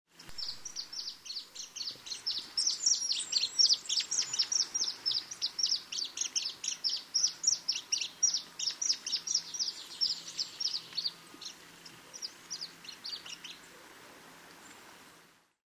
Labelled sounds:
Glossy Flowerpiercer (Diglossa lafresnayii)
- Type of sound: song
- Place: Parque Nacional Natural Chingaza, Cundinamarca, Colombia
- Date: 2021-11-25 07:30